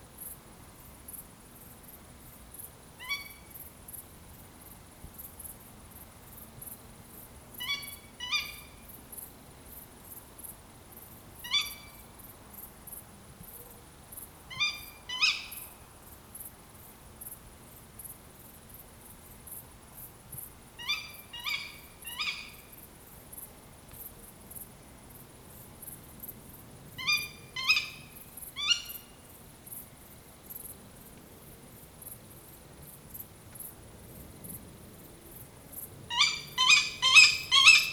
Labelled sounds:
Tawny Owl (Strix aluco)
- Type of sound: alarm call